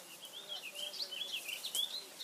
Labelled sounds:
Warbling Vireo (Vireo gilvus)
- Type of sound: song
- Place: Great Marsh, PA, United States
- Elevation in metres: 240
- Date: 2015-05-30 08:00